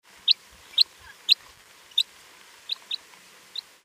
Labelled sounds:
Red Crossbill (Loxia curvirostra)
- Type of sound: flight call
- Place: Vysoké Tatry, Poprad District, Prešov Region, Slovakia
- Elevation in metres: 1300
- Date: 2016-12-29 14:00